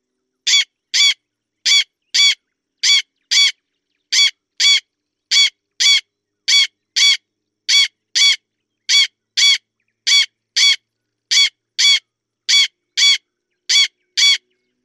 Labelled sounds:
Corn Crake (Crex crex)
- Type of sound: song